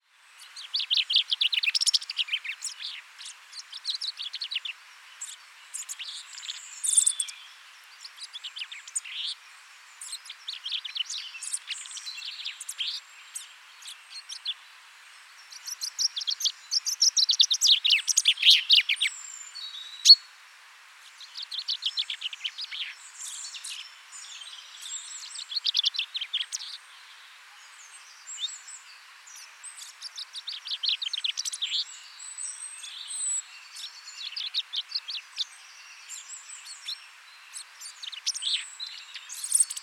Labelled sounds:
Common Chaffinch (Fringilla coelebs)
- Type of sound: call
- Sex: male
- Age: adult
- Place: Sisalde, Ames, A Coruña, Galicia, Spain
- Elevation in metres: 30
- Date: 2024-02-12 18:30
- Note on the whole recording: Quasi continuous soft and rumbling song .Some phrases can be discerned that are not totally stereotyped. Probably a plastic song. 44 dB(ISO/ITU). HPF 1500 Hz